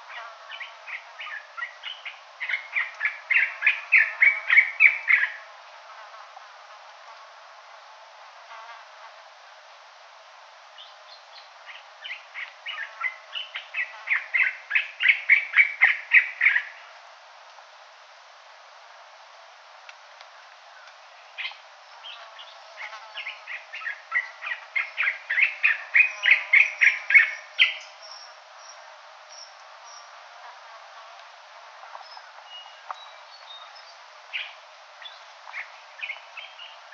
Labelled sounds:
Yellow-whiskered Greenbul (Eurillas latirostris)
- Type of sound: song